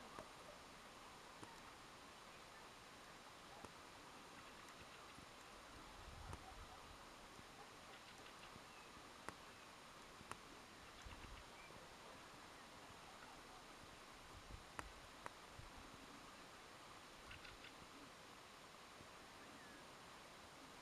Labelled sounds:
Fieldfare (Turdus pilaris)
- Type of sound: song